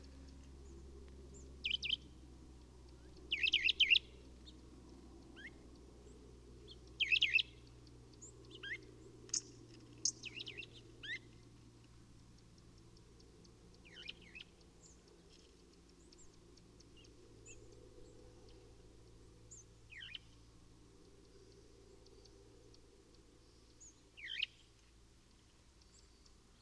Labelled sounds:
Crissal Thrasher (Toxostoma crissale)
- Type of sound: call
- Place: Bouse, La Paz County, Arizona, United States
- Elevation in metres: 600
- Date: 2019-11-30 11:29